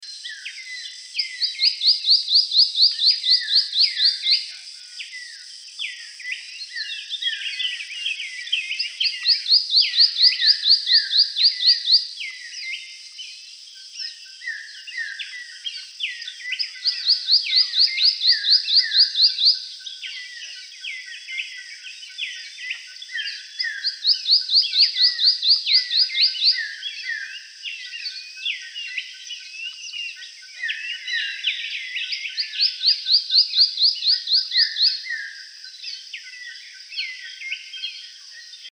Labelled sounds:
Lemon-bellied Crombec (Sylvietta denti)
- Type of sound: song
- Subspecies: hardyi
- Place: Kakum NP (walkway), Ghana
- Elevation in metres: 220
- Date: 2016-04-06